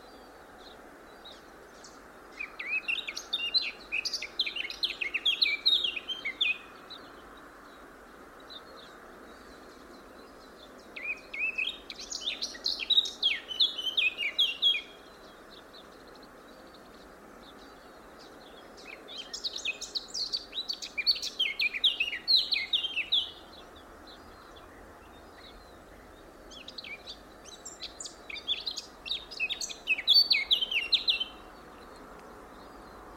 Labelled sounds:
Eurasian Blackcap (Sylvia atricapilla)
- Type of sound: song